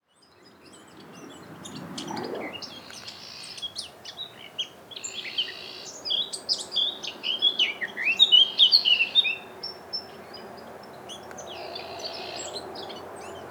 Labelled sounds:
Eurasian Blackcap (Sylvia atricapilla)
- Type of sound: song
- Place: Luz de Tavira, Tavira, Faro, Portugal
- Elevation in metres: 0
- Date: 2022-03-12 11:48